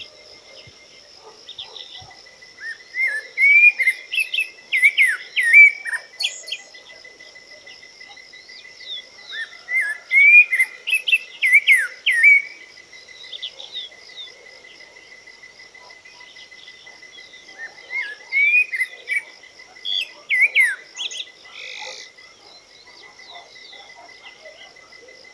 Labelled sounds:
Rufous-bellied Thrush (Turdus rufiventris)
- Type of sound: song